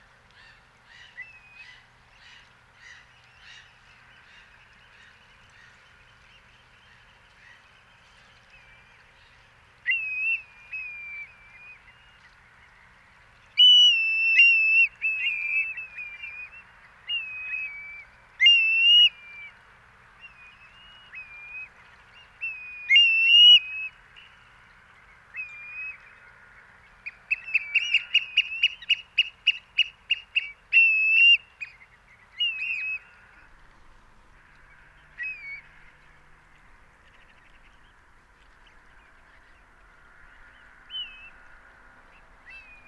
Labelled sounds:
Grey Plover (Pluvialis squatarola)
- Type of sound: call